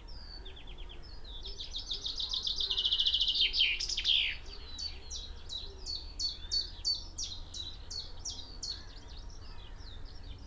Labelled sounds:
Carrion Crow (Corvus corone)